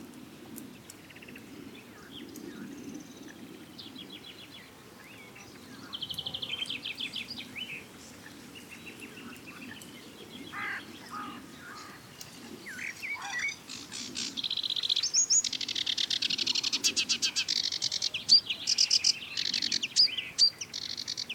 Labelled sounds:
Sedge Warbler (Acrocephalus schoenobaenus)
- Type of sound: song